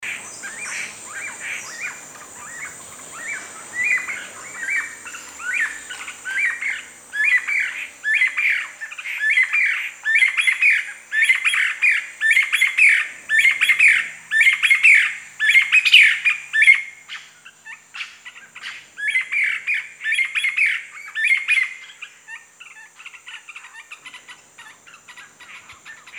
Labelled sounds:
Black Nunbird (Monasa atra)
- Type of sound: call, song
- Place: Estrada do Portão, Parque Nacional do Viruá, Caracaraí, Roraima, Brazil
- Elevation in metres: 90
- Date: 2012-11-06 16:30